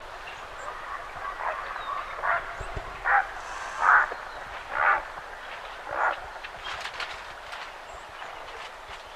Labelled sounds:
Great Blue Heron (Ardea herodias)
- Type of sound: ID certainty 100%. (Archiv. tape 500 side A track 245 seq. A)